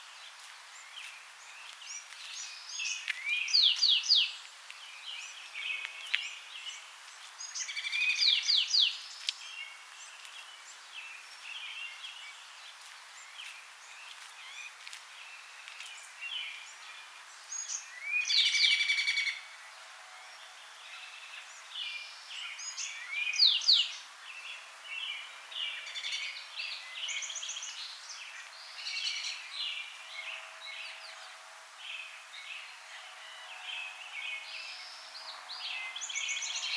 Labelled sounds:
Bewick's Wren (Thryomanes bewickii)
- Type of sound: song
- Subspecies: calophonus
- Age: adult
- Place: Swan Lake, Victoria, Vancouver Island, BC, Canada
- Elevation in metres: 10
- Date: 2022-05-14 17:00
- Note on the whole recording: Single individual calling from dense bushes on southern side of nature sanctuary